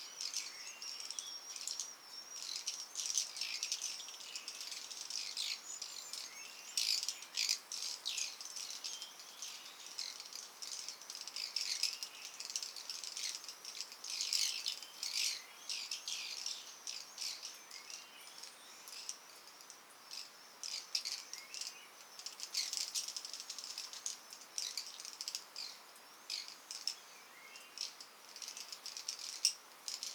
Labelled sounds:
Mascarene Swiftlet (Aerodramus francicus)